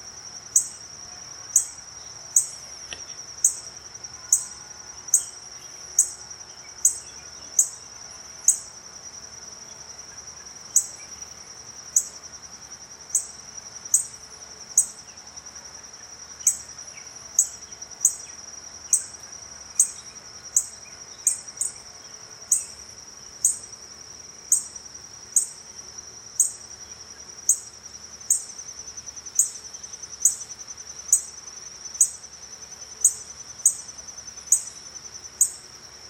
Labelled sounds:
Northern Cardinal (Cardinalis cardinalis)
- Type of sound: alarm call